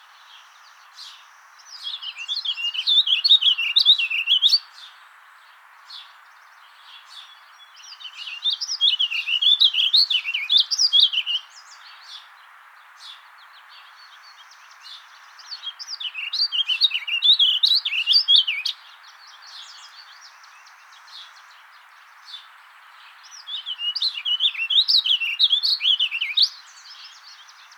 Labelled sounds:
Warbling Vireo (Vireo gilvus)
- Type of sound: song
- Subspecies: gilvus
- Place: Shouldice Park, Calgary, Alberta, Canada
- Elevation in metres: 1100
- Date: 2017-07-01 07:45